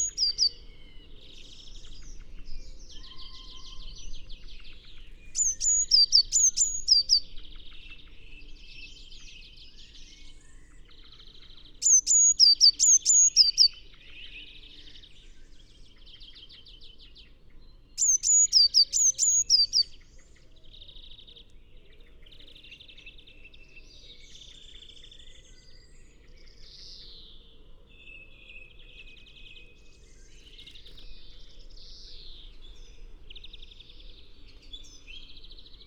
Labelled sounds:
Eurasian Blue Tit (Cyanistes caeruleus)
- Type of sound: call